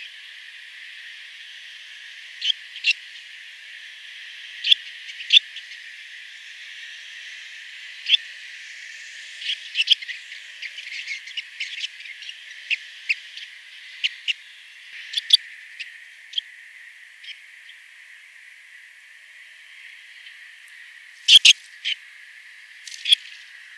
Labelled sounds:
Purple Sandpiper (Calidris maritima)